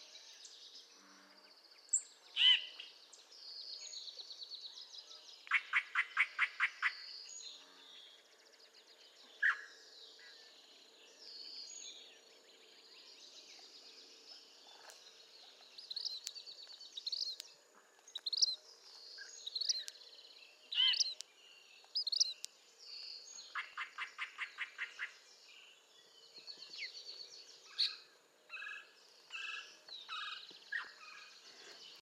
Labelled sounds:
Yellow-breasted Chat (Icteria virens)
- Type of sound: song